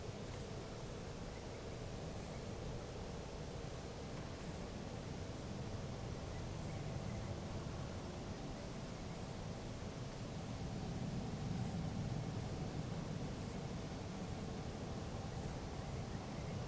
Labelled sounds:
Eurasian Whimbrel (Numenius phaeopus)
- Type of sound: nocturnal flight call
- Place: Les Molières, Essonne, Île-de-France, France
- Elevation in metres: 170
- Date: 2021-08-20 01:00
- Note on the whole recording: Migrant flock calling during a long time